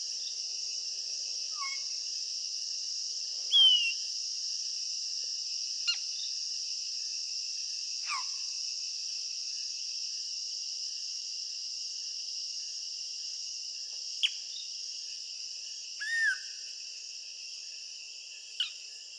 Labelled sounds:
Grey Parrot (Psittacus erithacus)
- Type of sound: song